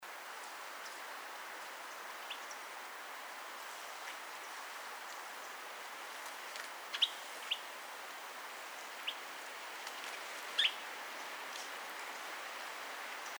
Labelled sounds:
Grey Silky-flycatcher (Ptiliogonys cinereus)
- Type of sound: call
- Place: Yuvila Rd, La Cumbre, Oaxaca, Mexico
- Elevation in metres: 2800
- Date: 2015-01-30 10:00
- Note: Natural vocalizations from a pair in fruiting tree on slope amid semi-humid pine-oak forest